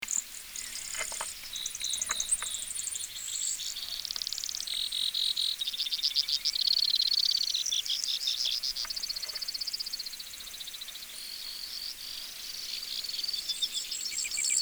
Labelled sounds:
Brewer's Sparrow (Spizella breweri)
- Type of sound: song
- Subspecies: breweri
- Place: Brewsters Ridge, Mesa Co., Colorado, United States
- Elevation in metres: 1500
- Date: 2015-04-23 09:00